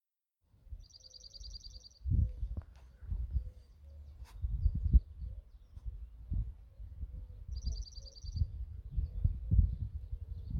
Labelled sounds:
Cirl Bunting (Emberiza cirlus)
- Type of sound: song
- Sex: male
- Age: adult
- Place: Coudray, Mayenne, Pays de la Loire, France
- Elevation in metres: 60
- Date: 2020-04-19 11:30